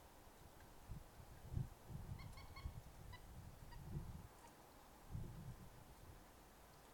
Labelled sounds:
Common Moorhen (Gallinula chloropus)
- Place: Great Britain (near Highbridge), Somerset, England, United Kingdom
- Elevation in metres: 10
- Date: 2021-03-04 00:30
- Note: Cloudy night, unfiltered recording